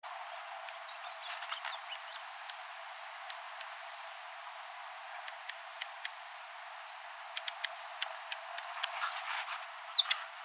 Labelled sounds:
Bluethroat (Luscinia svecica)
- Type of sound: begging call
- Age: juvenile
- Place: Novocheboksarsk, gorod Novocheboksarsk, Chuvash Republic, Russian Federation
- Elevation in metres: 60
- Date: 2014-07-13 10:30